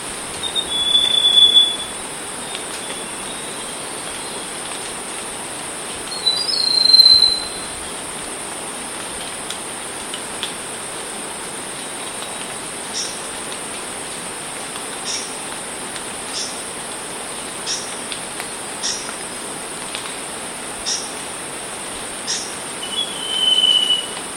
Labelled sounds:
Mountain Tailorbird (Phyllergates cucullatus)